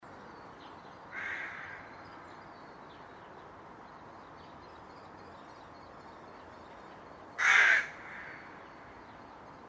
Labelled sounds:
Rook (Corvus frugilegus)
- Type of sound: call
- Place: Poznań, Poznań, Wielkopolskie, Poland
- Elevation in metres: 80
- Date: 2020-07-05 04:30